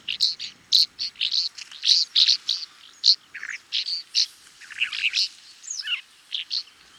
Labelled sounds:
Calandra Lark (Melanocorypha calandra)
- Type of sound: flight call
- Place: Arrondissement de Bastia (near Rogliano), Haute-Corse, Corsica, France
- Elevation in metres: 10
- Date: 2023-05-06 09:00